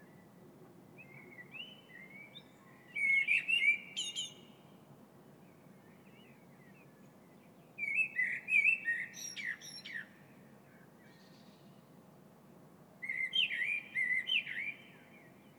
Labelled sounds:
Common Blackbird (Turdus merula)